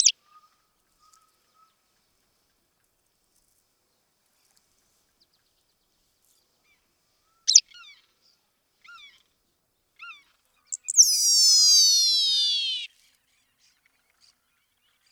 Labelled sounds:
Yellowish Pipit (Anthus lutescens)